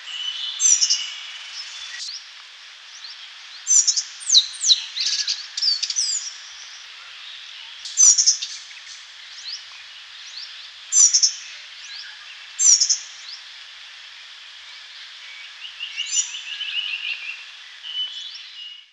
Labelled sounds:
Asian Brown Flycatcher (Muscicapa dauurica)
- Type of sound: song